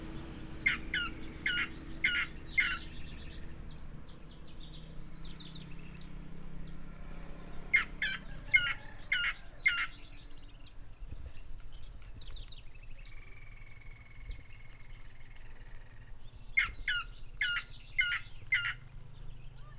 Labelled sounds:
Cajamarca Antpitta (Grallaria cajamarcae)
- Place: Sucre District (near Micuypampa), Celendín, Cajamarca, Peru
- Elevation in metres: 3300
- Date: 2021-12-19 06:30